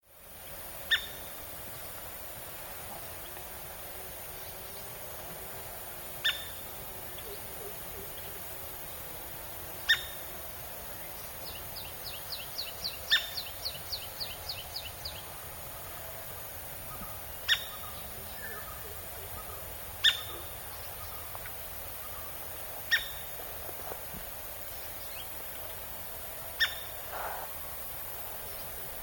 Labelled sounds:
Streak-throated Woodpecker (Picus xanthopygaeus)
- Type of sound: call
- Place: Ernakulam, Kerala, India
- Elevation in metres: 20
- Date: 2016-09-18 08:00
- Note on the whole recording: male and female from 20 ft high tree